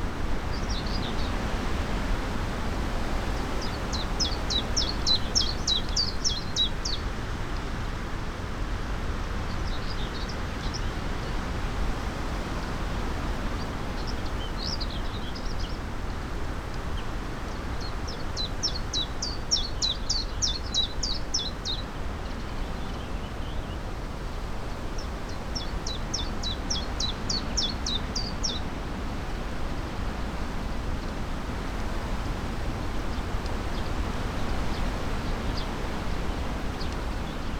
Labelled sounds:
Common Chiffchaff (Phylloscopus collybita)